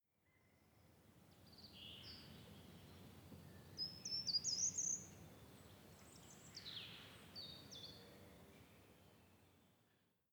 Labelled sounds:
Short-toed Treecreeper (Certhia brachydactyla)
- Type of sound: song
- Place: Naturpark Stromberg-Heuchelberg, Baden-Württemberg, Germany
- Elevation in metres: 280
- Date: 2018-04-08 16:52